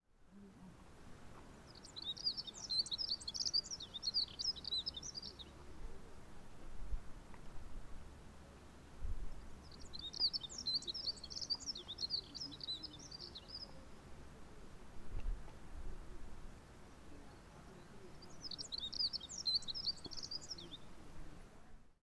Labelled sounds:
Dunnock (Prunella modularis)
- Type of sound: song
- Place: Refugi amitges, Parque Nacional de Aigüestortes, Lleida, Catalunya, Spain
- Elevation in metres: 2300
- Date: 2022-06-24 12:30